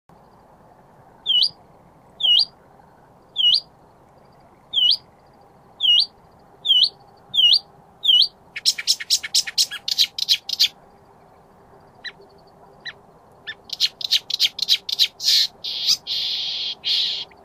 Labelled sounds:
Marsh Warbler (Acrocephalus palustris)
- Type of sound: song
- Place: Dahme-Spreewald (near Heidesee), Brandenburg, Germany
- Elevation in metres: 40
- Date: 2015-05-23 00:20